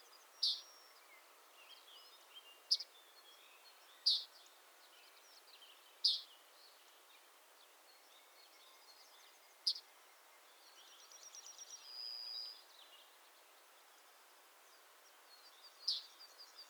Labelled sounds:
Yellowhammer (Emberiza citrinella)